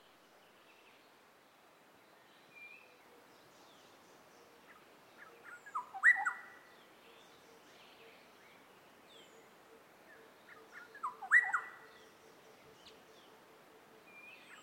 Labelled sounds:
Black-headed Oriole (Oriolus larvatus)
- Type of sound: song
- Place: Port Elizabeth, Port Elizabeth, Eastern Cape, South Africa
- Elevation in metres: 15
- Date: 2015-11-04 07:32
- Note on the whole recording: No modifications to recording. Habitat coastal bush mixed with exotic trees. Bird stationary in tall dead bluegum tree. Sunny, 17 degrees, Sheltered area from 10kts wind